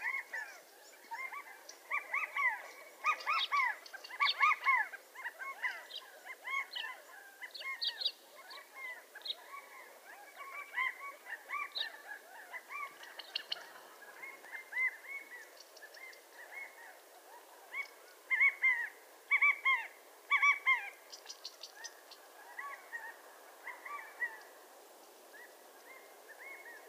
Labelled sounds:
California Quail (Callipepla californica)